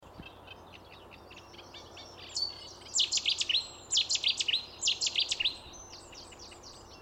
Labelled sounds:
Cetti's Warbler (Cettia cetti)
- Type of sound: song
- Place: Rainham Marshes RSPB, Greater London, England, United Kingdom
- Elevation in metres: 0
- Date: 2013-05-05 05:30